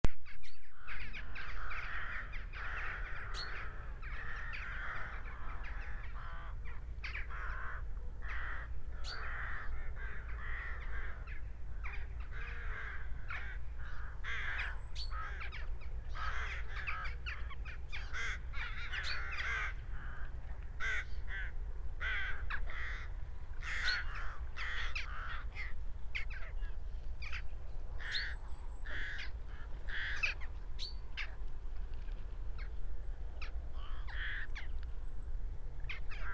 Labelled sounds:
Rook (Corvus frugilegus)
- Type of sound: call, flight call
- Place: Ryedale District (near Helperthorpe), North Yorkshire, England, United Kingdom
- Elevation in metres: 90
- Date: 2016-12-16 08:43